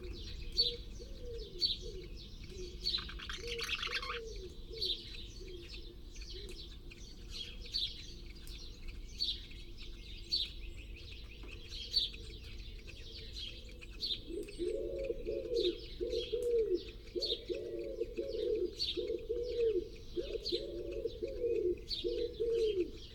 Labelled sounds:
Common House Martin (Delichon urbicum)